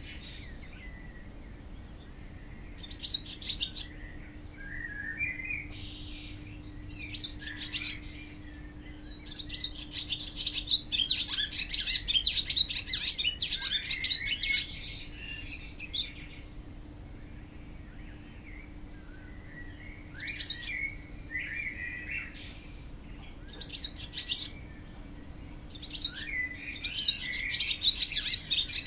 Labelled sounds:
Barn Swallow (Hirundo rustica)
- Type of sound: song